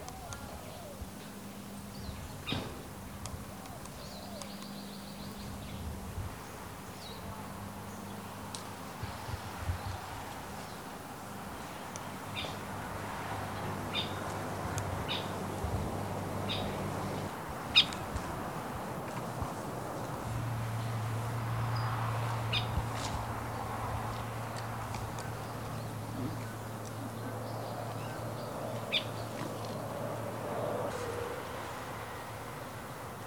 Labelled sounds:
Hawaii Elepaio (Chasiempis sandwichensis)
- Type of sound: call